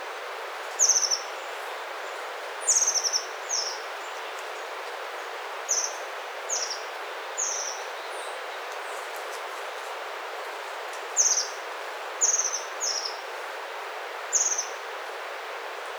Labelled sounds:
Handsome Flycatcher (Nephelomyias pulcher)
- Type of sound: call
- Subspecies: bellus
- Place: Cabañas San Isidro, Cosanga, Napo, Ecuador
- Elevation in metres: 2100
- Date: 2023-10-05 07:00